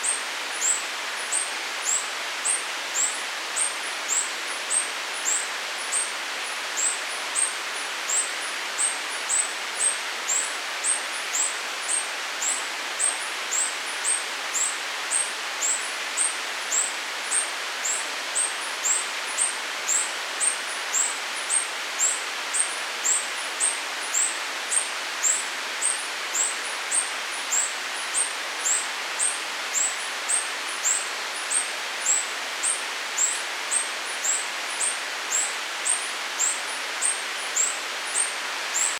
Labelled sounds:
Tawny-bellied Hermit (Phaethornis syrmatophorus)
- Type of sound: song